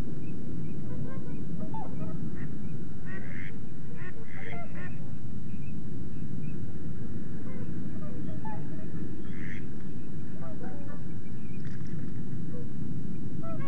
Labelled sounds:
Mallard (Anas platyrhynchos)
- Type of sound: call